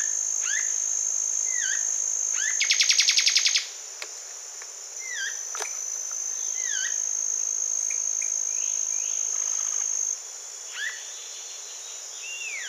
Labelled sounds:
Bluish-slate Antshrike (Thamnomanes schistogynus)
- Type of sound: call